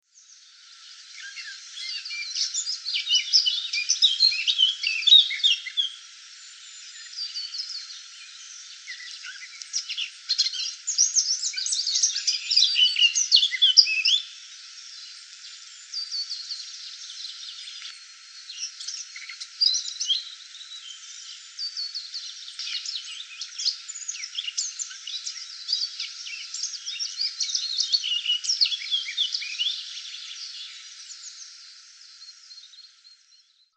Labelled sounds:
Eurasian Blackcap (Sylvia atricapilla)
- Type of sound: song, subsong
- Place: Tolsa, Kirkkonummi, Uusimaa, Finland
- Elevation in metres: 20
- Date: 2014-05-01 08:21